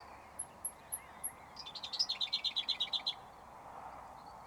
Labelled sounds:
Lesser Whitethroat (Curruca curruca)
- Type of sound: call, song
- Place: Hessay, York, England, United Kingdom
- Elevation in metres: 20
- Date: 2022-05-19 21:00
- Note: 11kHz high-call preceding song phrase; unmodified recording